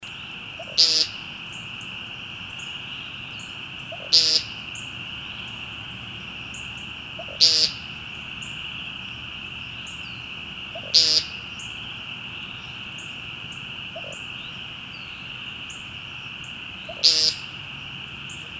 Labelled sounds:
American Woodcock (Scolopax minor)
- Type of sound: Song/flight display, song
- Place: Forks of the River, Knoxville, Tennessee, United States
- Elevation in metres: 150
- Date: 2012-03-13 20:00
- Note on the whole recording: One bird on a lek with hickup/peent/flight song. Plenty of frogs in the background